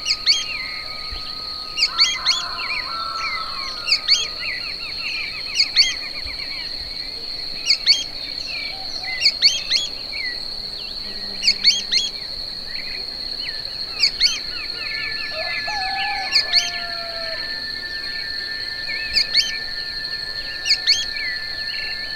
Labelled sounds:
Sooty-fronted Spinetail (Synallaxis frontalis)
- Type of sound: song